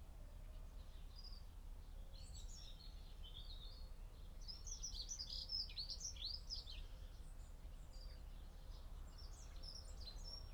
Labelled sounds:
Dunnock (Prunella modularis)